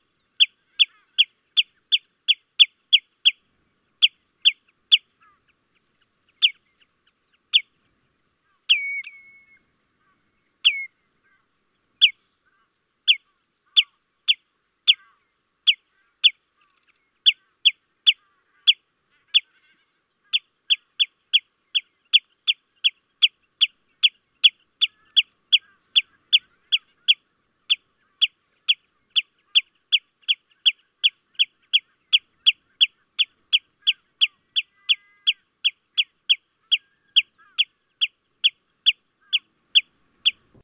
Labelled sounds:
Common Redshank (Tringa totanus)
- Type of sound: alarm call